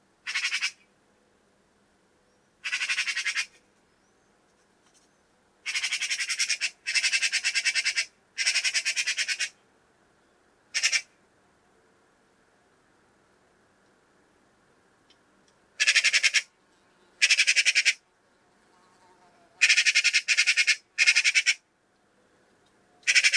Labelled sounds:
Hooded Crow (Corvus cornix)
- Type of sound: call